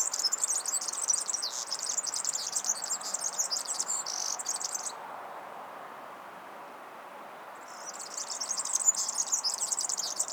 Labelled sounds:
European Serin (Serinus serinus)
- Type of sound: song